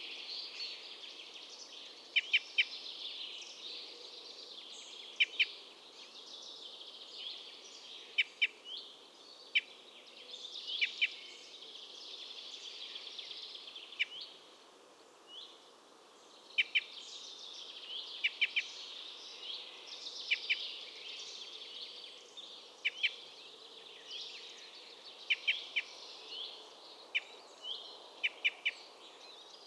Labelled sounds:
Red Crossbill (Loxia curvirostra)